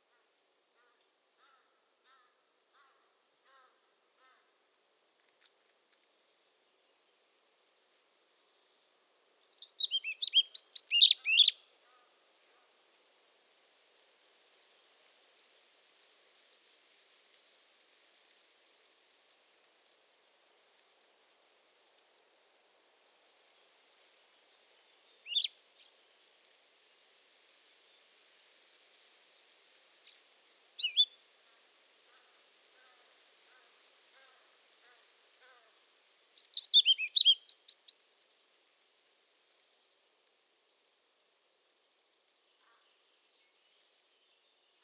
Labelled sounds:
European Pied Flycatcher (Ficedula hypoleuca)
- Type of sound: song